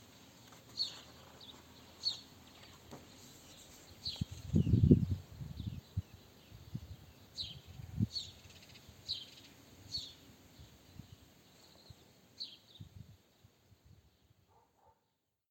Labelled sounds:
House Sparrow (Passer domesticus)
- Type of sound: call